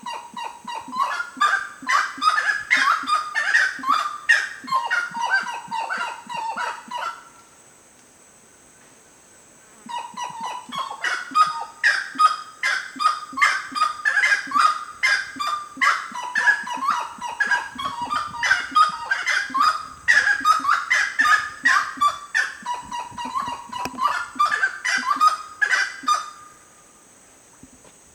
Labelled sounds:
Grey-cowled Wood Rail (Aramides cajaneus)
- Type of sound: duet